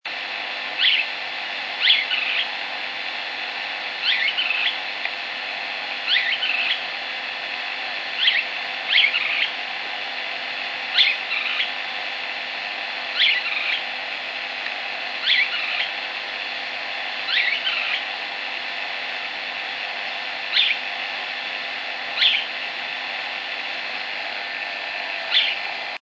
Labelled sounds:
Boat-billed Flycatcher (Megarynchus pitangua)
- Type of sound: song
- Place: RPPN Mata do Bituri, Brejo da Madre de Deus, Pernambuco, Brazil
- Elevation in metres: 1100
- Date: 2003-05-18 10:40